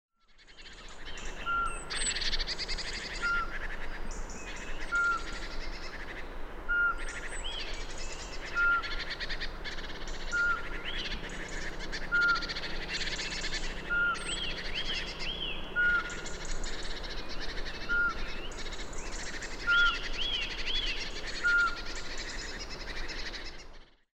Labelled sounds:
Eurasian Pygmy Owl (Glaucidium passerinum)
- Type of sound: call, song
- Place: Wallonie, Belgium
- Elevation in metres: 200
- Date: 2021-03-22 00:00
- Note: With Great Tits harassing the Owl. Exact location not disclosed